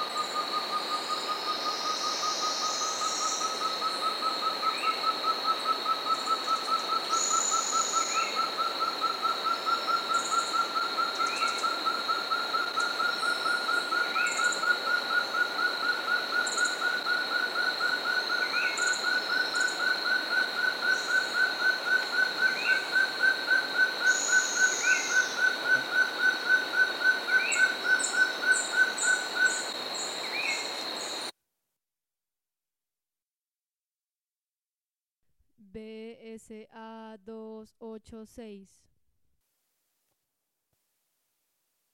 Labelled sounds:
Schwartz's Antthrush (Chamaeza turdina)
- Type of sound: song
- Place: Río Gazaunta cuenca alta, Miralindo, Medina, Cundinamarca, Colombia
- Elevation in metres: 1200
- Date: 1997-11-01